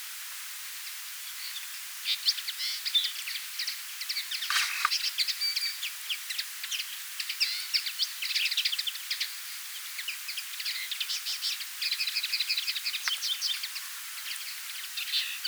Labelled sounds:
Common Linnet (Linaria cannabina)